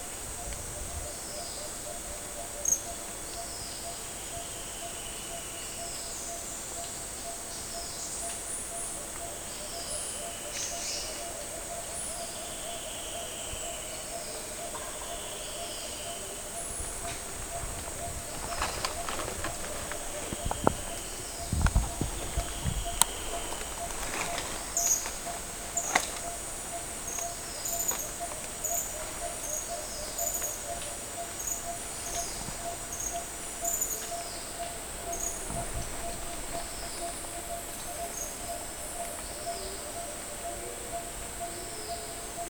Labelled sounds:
Philippine Dwarf Kingfisher (Ceyx melanurus)
- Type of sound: call